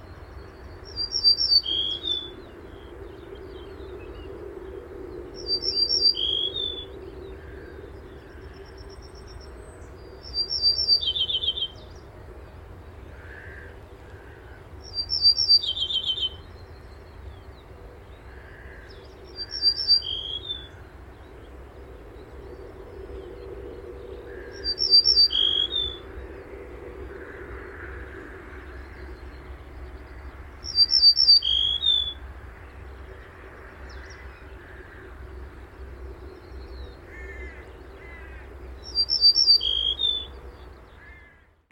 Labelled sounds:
Ortolan Bunting (Emberiza hortulana)
- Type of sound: song